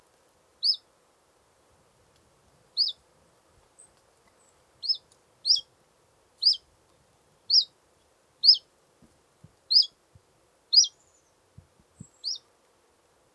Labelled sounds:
Common Chiffchaff (Phylloscopus collybita)
- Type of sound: call
- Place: Ouessant, Finistère, Bretagne, France
- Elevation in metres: 20
- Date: 2017-09-19 10:00
- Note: sweeoo call